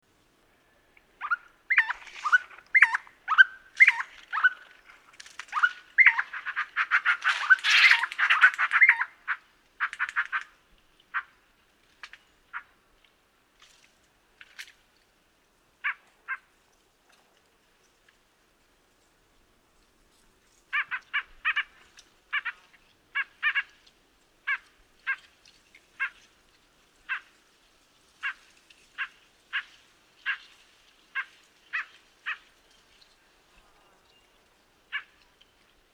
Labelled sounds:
Spotted Wren (Campylorhynchus gularis)
- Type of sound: call, song
- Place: Cerro La Bufa, San Sebastián del Oeste, Jalisco, Mexico
- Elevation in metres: 2500
- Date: 2015-05-26 14:00
- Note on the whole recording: song and calls in response to playback from a small group of birds moving low at the edge of open pine woodland, in response to playback